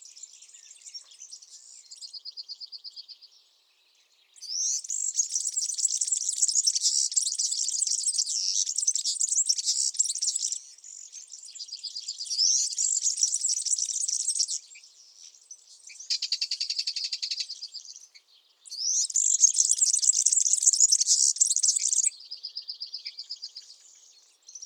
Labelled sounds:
European Serin (Serinus serinus)
- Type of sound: song